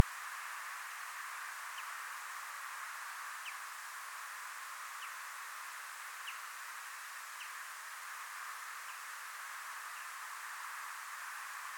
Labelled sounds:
Common Chaffinch (Fringilla coelebs)
- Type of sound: flight call
- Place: Maarn, Utrechtse Heuvelrug, Utrecht, Netherlands
- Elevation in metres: 10
- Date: 2018-11-17 06:30